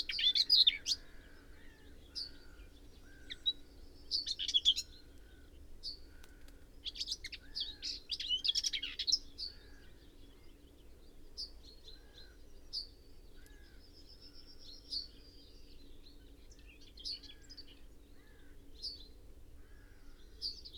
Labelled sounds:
Common Whitethroat (Curruca communis)
- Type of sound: song